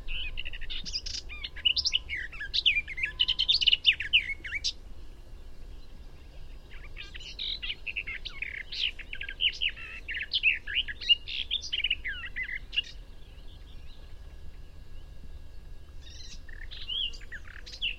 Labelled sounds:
Garden Warbler (Sylvia borin)
- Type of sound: song